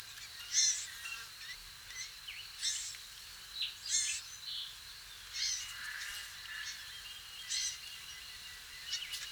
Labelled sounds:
Slaty Vireo (Vireo brevipennis)
- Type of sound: begging call, hatchling or nestling
- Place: Monte Alban, Oaxaca, Mexico
- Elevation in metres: 1900
- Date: 2022-07-15 11:37